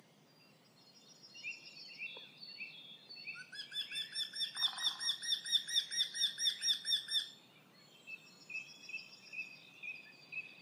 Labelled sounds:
Eurasian Wryneck (Jynx torquilla)
- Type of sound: song
- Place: Oder-Spree (near Storkow), Brandenburg, Germany
- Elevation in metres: 40
- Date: 2022-04-21 06:23